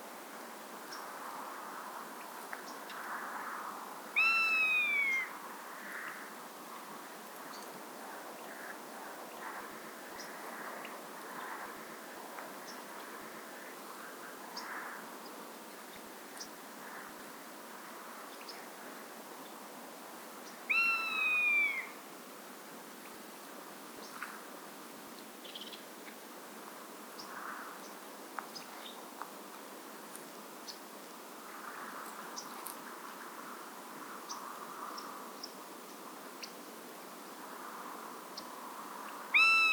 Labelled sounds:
Rough-legged Buzzard (Buteo lagopus)